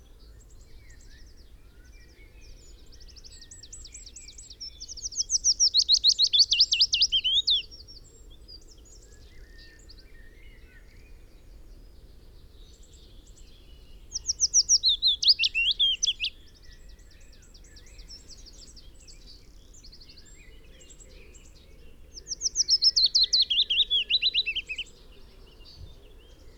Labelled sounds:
Willow Warbler (Phylloscopus trochilus)
- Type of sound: song